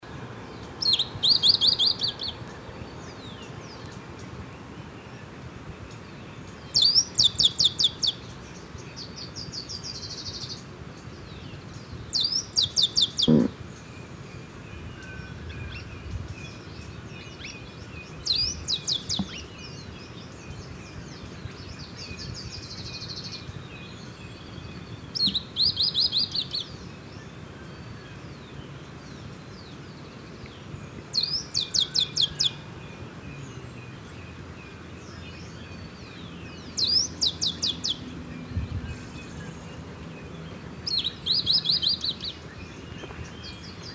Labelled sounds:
Yellow-breasted Brushfinch (Atlapetes latinuchus)
- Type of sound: song
- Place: Loja: Quebrada Sayo 4 km SSW Santiago, Ecuador
- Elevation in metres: 2700
- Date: 1991-03-07 06:00